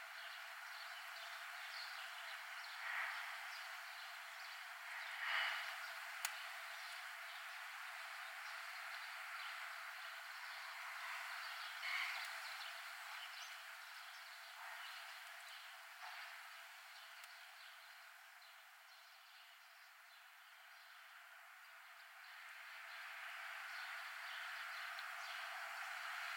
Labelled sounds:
House Sparrow (Passer domesticus)
- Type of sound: song